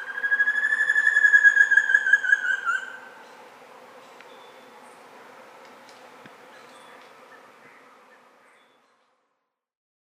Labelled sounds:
Buff-throated Woodcreeper (Xiphorhynchus guttatus)
- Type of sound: song